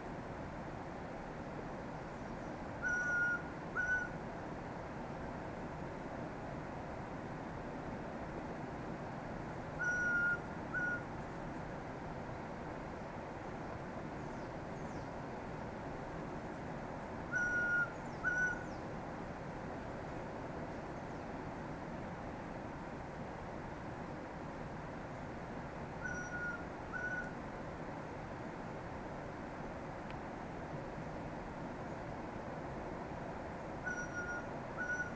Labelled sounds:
White-throated Antpitta (Grallaria albigula)
- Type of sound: song